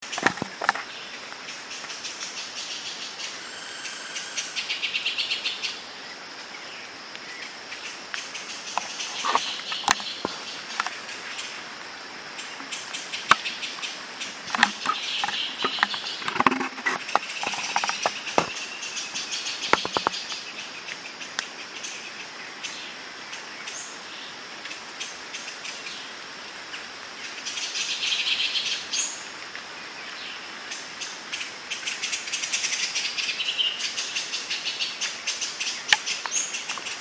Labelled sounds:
Red-crowned Ant Tanager (Habia rubica)
- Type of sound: song
- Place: PN Aparados da Serra, Praia Grande, SC, Brazil
- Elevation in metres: 200
- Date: 2017-03-22 07:00